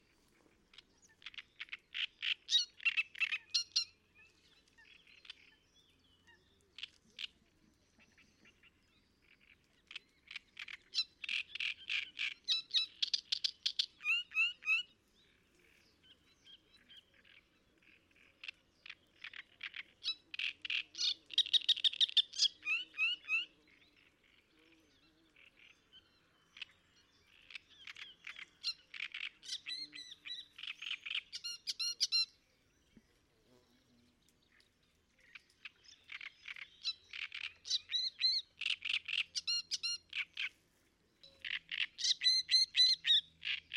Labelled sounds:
Great Reed Warbler (Acrocephalus arundinaceus)
- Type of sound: song
- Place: Etang de la Mutche, Moselle, Lorraine, France
- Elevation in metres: 240
- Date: 2012-05-01 09:30
- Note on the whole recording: Enregistré à l'observatoire de l'Etang de la Mutche en bordure de roselière